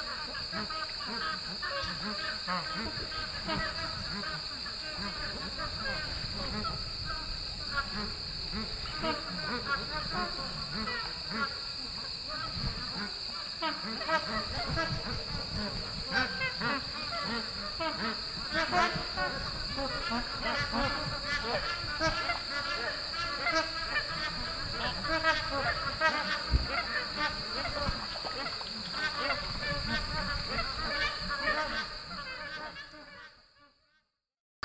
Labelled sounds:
Magpie Goose (Anseranas semipalmata)
- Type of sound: call